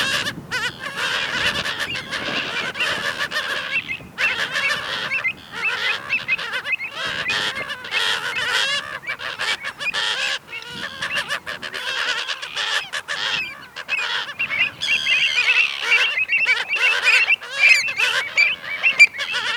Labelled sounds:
Slender-billed Gull (Chroicocephalus genei)